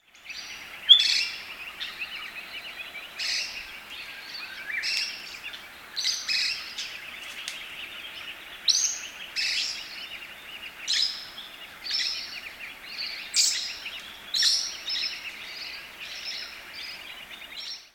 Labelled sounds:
Musk Lorikeet (Glossopsitta concinna)
- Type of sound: call
- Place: Kings Plains National Park, New South Wales, Australia
- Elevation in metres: 900
- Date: 2013-08-15 10:30